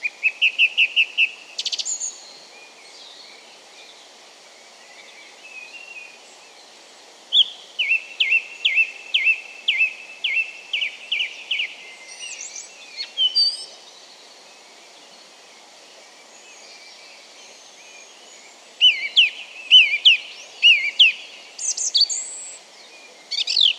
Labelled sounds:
Song Thrush (Turdus philomelos)
- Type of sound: song